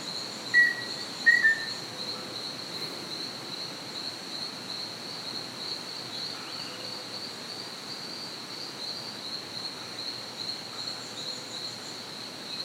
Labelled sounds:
Black-faced Antthrush (Formicarius analis)
- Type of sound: song